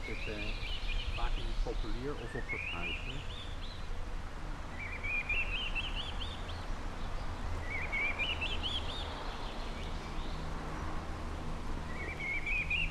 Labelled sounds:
Common Blackbird (Turdus merula)
- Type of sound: song